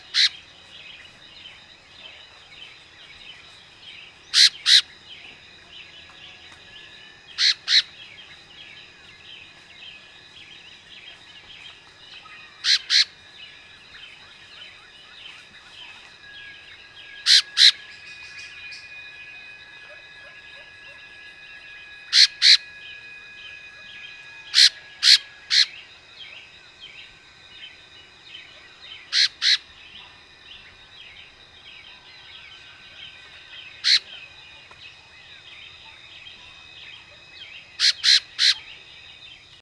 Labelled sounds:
Pale-breasted Thrush (Turdus leucomelas)
- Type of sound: call